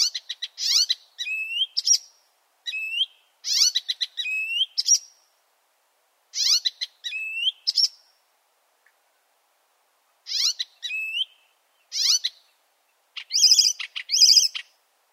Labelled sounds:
Icterine Warbler (Hippolais icterina)
- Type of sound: song